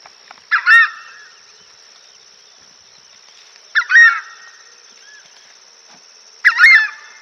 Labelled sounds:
Southern Screamer (Chauna torquata)
- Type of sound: song
- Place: Rio Grande do Sul, Brazil
- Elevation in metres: 190
- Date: 2012-10-20 09:30